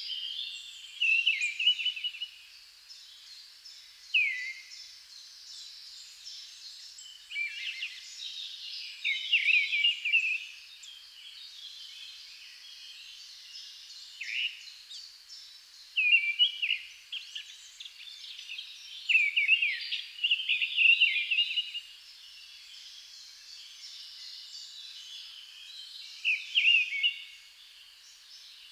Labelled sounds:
Mistle Thrush (Turdus viscivorus)
- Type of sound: song